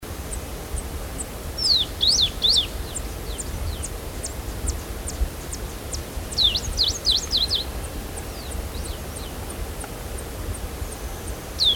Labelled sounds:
Yellow-breasted Brushfinch (Atlapetes latinuchus)
- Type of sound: song
- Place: Zamora-Chinchipe: S Estación Científica San Francisco, Ecuador
- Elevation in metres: 2350
- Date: 2006-09-14 06:20
- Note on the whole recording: Humid ridgecrest oligotrophic forest